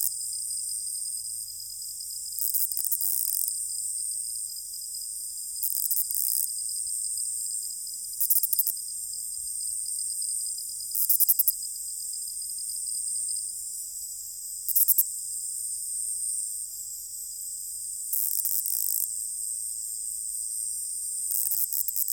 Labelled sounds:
Pacific Ducetia (Ducetia japonica)
- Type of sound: calling song